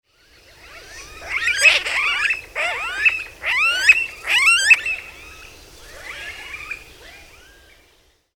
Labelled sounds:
Smooth-billed Ani (Crotophaga ani)
- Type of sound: flight call
- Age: adult
- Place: Queimados, Rio de Janeiro, Brazil
- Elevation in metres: 60
- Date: 2020-08-27 08:54
- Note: Pequeno bando em voo